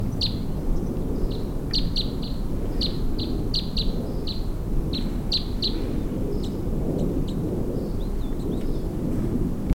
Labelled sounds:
Red Crossbill (Loxia curvirostra)
- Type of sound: call
- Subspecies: minor
- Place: San Luis Reservoir SRA--San Luis Creek area, United States
- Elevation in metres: 80
- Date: 2015-12-06 12:30
- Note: Type 3, stakeout